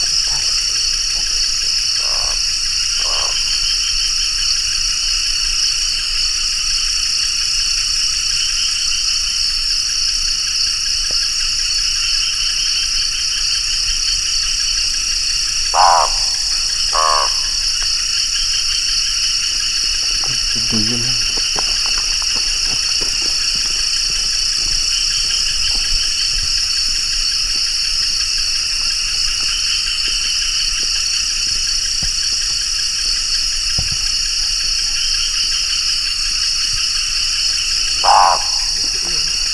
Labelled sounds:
Biak Scops Owl (Otus beccarii)
- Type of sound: call